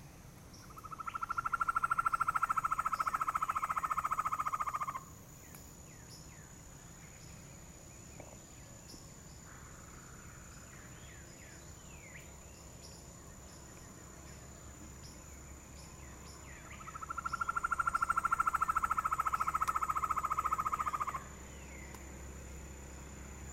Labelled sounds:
Masked Antpitta (Hylopezus auricularis)
- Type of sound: song